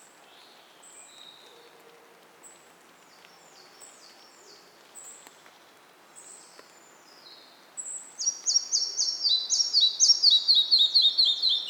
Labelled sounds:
Red-breasted Flycatcher (Ficedula parva)
- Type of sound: song